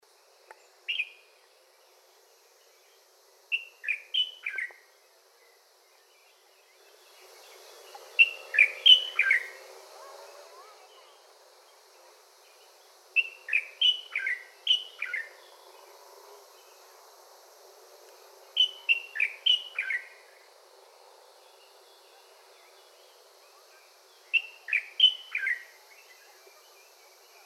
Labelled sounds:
Light-vented Bulbul (Pycnonotus sinensis)
- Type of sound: song
- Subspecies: sinensis
- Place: Hong Kong, Kadoorie Farm and Botanic Garden, Tai Po District, New Territories, China
- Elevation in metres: 500
- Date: 2016-05-22 12:30